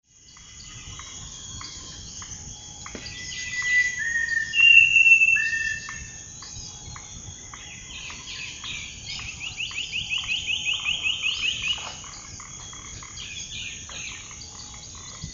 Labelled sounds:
Rufous-crowned Babbler (Malacopteron magnum)
- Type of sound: song
- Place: Sungai Gi, Berau District, East Kalimantan, Indonesia
- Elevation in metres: 150
- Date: 2007-05-20 8:00